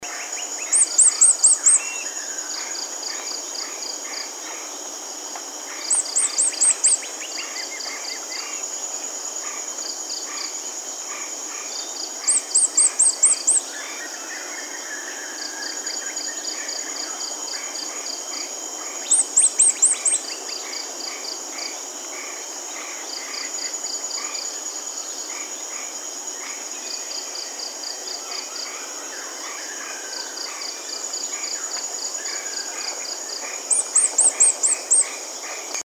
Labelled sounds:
Orange-bellied Flowerpecker (Dicaeum trigonostigma)
- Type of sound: song
- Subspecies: dayakanum
- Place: Semenggoh forest reserve, Sarawak, Malaysia
- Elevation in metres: 40
- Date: 2014-02-15 07:37